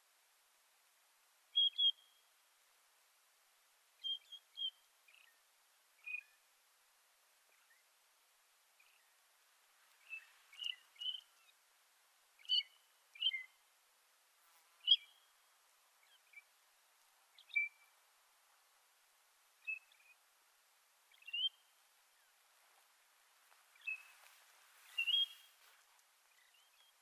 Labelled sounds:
Loggerhead Shrike (Lanius ludovicianus)
- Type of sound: song